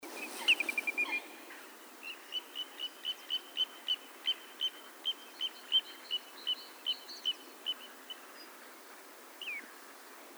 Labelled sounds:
Little Ringed Plover (Charadrius dubius)
- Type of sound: alarm call, call, flight call
- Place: Netherlands Kristalbad, Netherlands
- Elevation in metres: 20
- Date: 2013-04-01 10:19